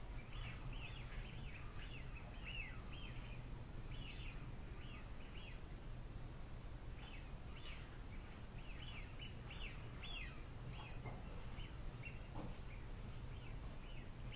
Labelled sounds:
Eurasian Wigeon (Mareca penelope)
- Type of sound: call
- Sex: male
- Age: adult
- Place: WWT Slimbridge, Gloucestershire, England, United Kingdom
- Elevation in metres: 10
- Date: 2021-11-15 10:24